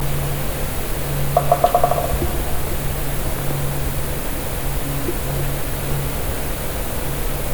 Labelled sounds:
Lineated Woodpecker (Dryocopus lineatus)
- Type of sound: drumming
- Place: Panga Research Station, Minas Gerais, Brazil
- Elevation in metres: 700
- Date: 2011-05-16 11:45
- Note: not seen while vocalizing. Later seen flying away after similar drums. Cerradao habitat